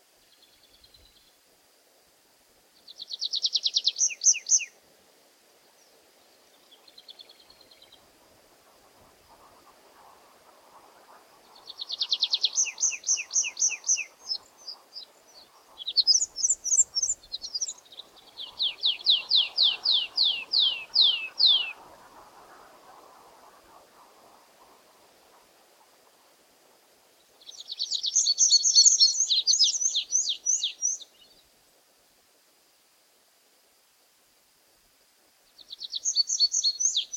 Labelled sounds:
Semicollared Flycatcher (Ficedula semitorquata)
- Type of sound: song